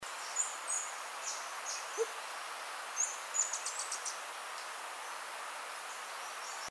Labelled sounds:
Green-and-white Hummingbird (Elliotomyia viridicauda)
- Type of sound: call
- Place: Aguas Calientes, Cusco dept., Peru
- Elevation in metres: 2000
- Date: 2005-08-10 06:30
- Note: Natural calls from an unseen individual in subcanopy of disturbed forest beside Machu Picchu Pueblo Hotel